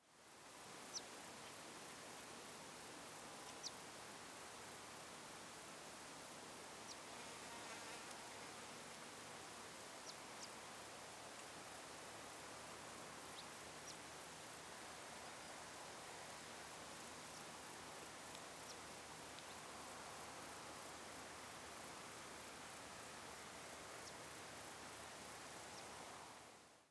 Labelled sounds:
Zitting Cisticola (Cisticola juncidis)
- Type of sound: flight call
- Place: Cordes-sur-Ciel, Tarn, Occitanie, France
- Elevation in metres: 280
- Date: 2019-08-25 11:37
- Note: A bird in active migration/dispersion (flying north). High-pass filtered (1500Hz, 6dB)